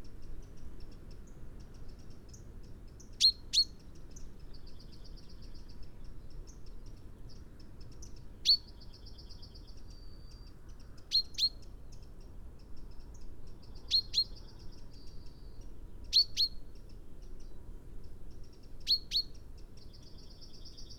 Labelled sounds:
Common Chaffinch (Fringilla coelebs)